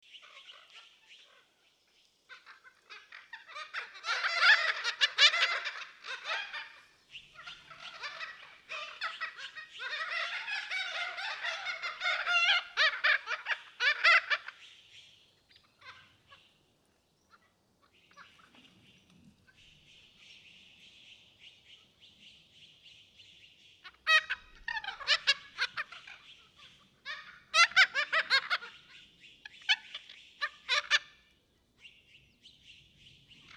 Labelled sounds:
Maroon-fronted Parrot (Rhynchopsitta terrisi)
- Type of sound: call
- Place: El Hondable nesting cliffs, Nuevo León, Mexico
- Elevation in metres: 2400
- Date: 2016-06-08 11:00
- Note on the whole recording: Calls from the same flock as in XC330222, moving around through tall pines more than previously